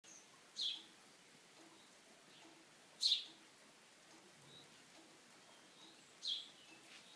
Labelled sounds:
Italian Sparrow (Passer italiae)
- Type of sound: call
- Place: Spoleto, Provincia di Perugia, Umbria, Italy
- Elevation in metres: 600
- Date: 2016-06-19 13:30
- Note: Birds calling from a bush near to a wood